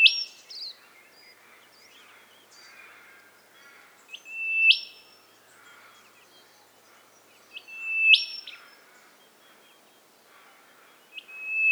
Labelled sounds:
Rufous Whistler (Pachycephala rufiventris)
- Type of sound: song